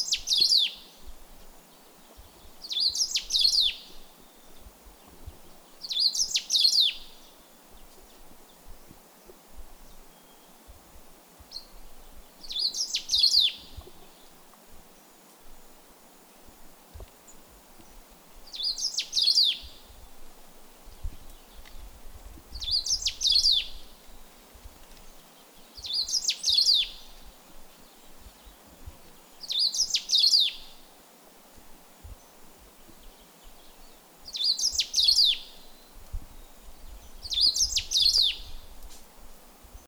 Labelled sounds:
Black-throated Saltator (Saltatricula atricollis)
- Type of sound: song